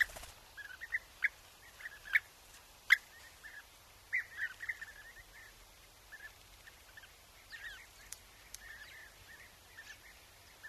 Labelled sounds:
European Bee-eater (Merops apiaster)